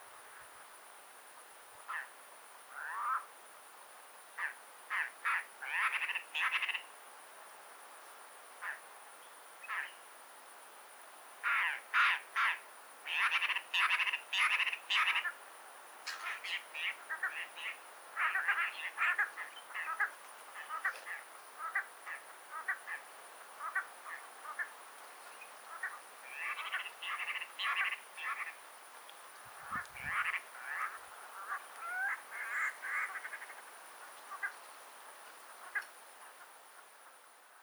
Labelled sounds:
Broad-billed Roller (Eurystomus glaucurus)
- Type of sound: call